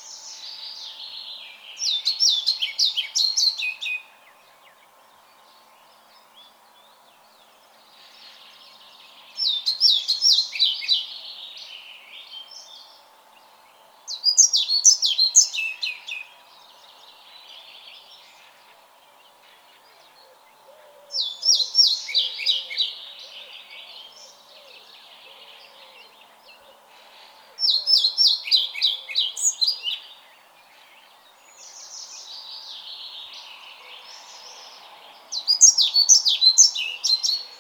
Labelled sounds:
European Pied Flycatcher (Ficedula hypoleuca)
- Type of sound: song